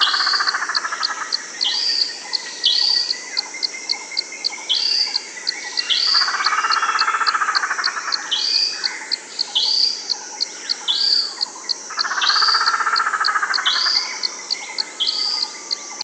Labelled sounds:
Germain's Peacock-Pheasant (Polyplectron germaini)
- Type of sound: call